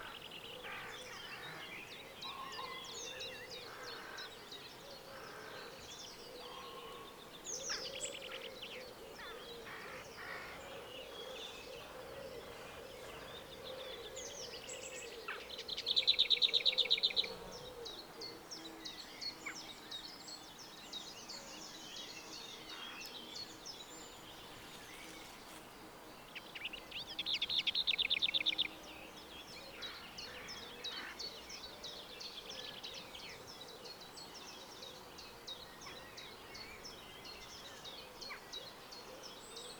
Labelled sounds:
Lesser Whitethroat (Curruca curruca)
- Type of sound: song